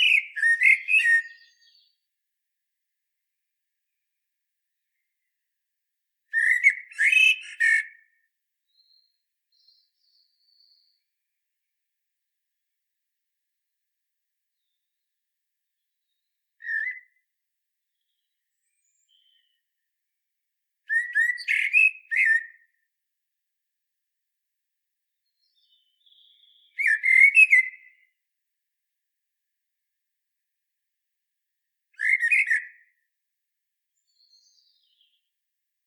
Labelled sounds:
Common Blackbird (Turdus merula)
- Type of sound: song